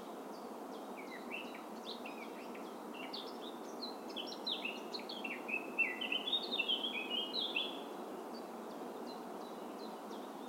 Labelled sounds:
Eurasian Blackcap (Sylvia atricapilla)
- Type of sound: song